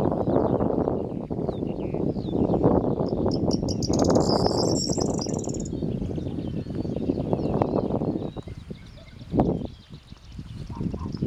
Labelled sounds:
Corn Bunting (Emberiza calandra)
- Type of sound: song